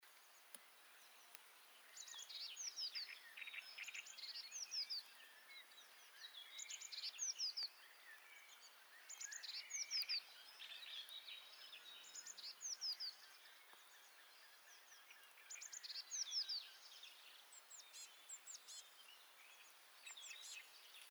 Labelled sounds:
Eurasian Blue Tit (Cyanistes caeruleus)
- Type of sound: call
- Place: Gmina Mosina, Poznański, wielkopolskie, Poland
- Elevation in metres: 60
- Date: 2020-05-10 11:00